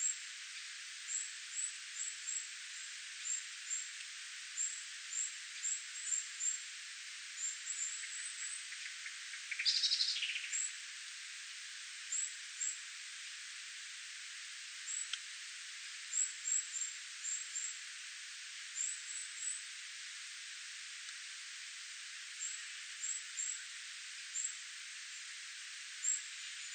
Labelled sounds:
Goldcrest (Regulus regulus)
- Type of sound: call